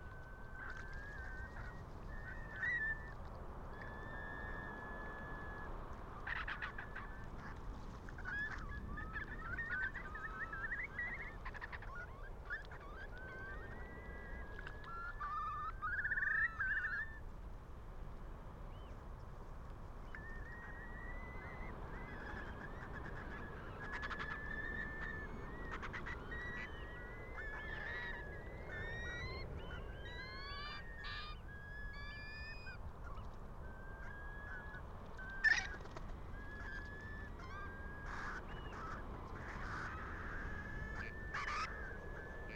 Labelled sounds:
Eurasian Whimbrel (Numenius phaeopus)
- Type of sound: call